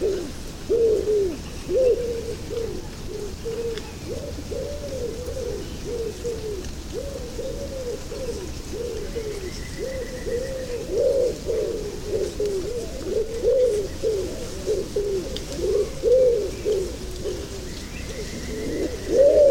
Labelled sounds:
Common Wood Pigeon (Columba palumbus)
- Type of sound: song